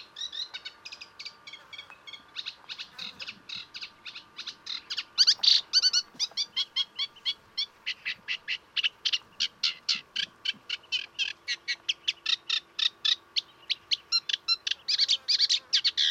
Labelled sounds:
African Reed Warbler (Acrocephalus baeticatus)
- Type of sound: song